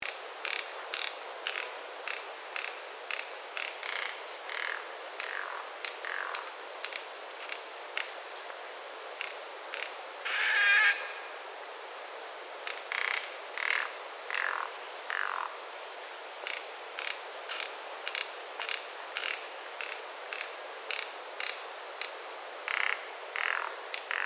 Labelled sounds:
Guianan Toucanet (Selenidera piperivora)
- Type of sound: call, song
- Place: 5km west of San Isidro, Bolivar, Venezuela
- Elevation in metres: 170
- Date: 2008-07-08 08:20
- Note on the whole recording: song and calls from the male of a pair, calls from the female at 10s and 37s